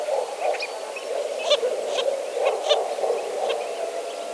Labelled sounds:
Wilson's Phalarope (Phalaropus tricolor)
- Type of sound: call
- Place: Tláhuac, Mexico City, Mexico
- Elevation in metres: 2200
- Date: 2020-08-19 08:30
- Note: Mic parabólico MA1Len 13" en Tascam DR-40x